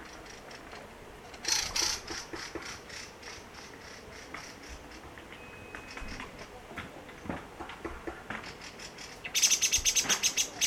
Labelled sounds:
Song Thrush (Turdus philomelos)
- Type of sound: alarm call